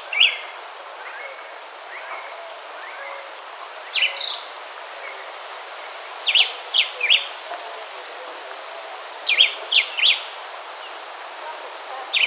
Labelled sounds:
Black-whiskered Vireo (Vireo altiloquus)
- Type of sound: song